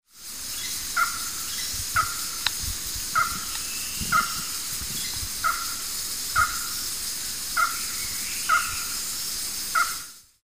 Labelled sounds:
Cryptic Forest Falcon (Micrastur mintoni)
- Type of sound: call
- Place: Cristalino Jungle Lodge, Mato Grosso, Brazil
- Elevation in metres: 260
- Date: 2006-06-25